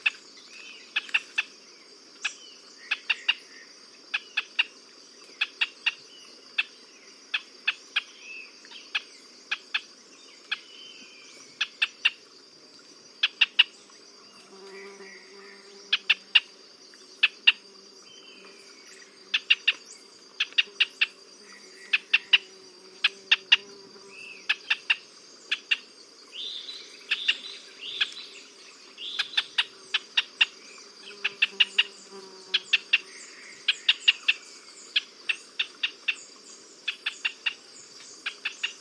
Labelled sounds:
Pinto's Spinetail (Synallaxis infuscata)
- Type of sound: call
- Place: Lagoa dos Gatos, Pernambuco, Brazil
- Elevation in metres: 550
- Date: 2017-03-11 07:00